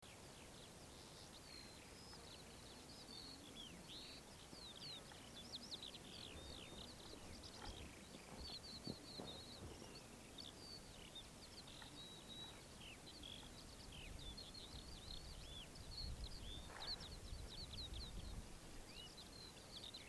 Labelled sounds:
Eurasian Skylark (Alauda arvensis)
- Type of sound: song
- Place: Jausiers, Alpes-Maritimes, Provence-Alpes-Côte d'Azur, France
- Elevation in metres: 2700
- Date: 2013-06-26 15:30